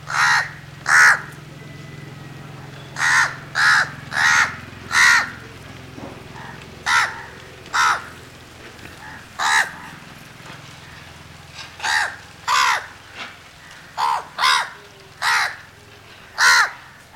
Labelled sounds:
House Crow (Corvus splendens)
- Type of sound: call